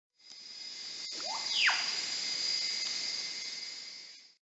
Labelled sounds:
Russet-backed Oropendola (Psarocolius angustifrons)
- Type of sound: song
- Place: Santa María, Boyacá, Colombia
- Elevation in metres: 850
- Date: 2016-03-04 10:30